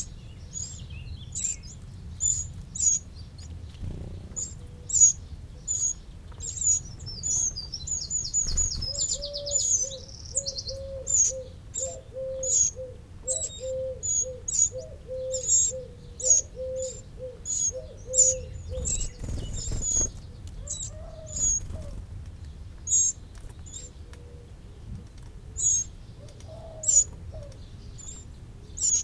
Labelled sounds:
Eurasian Wren (Troglodytes troglodytes)
- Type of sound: call